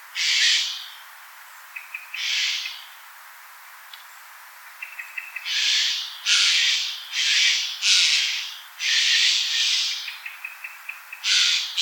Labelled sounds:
Eurasian Jay (Garrulus glandarius)
- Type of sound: call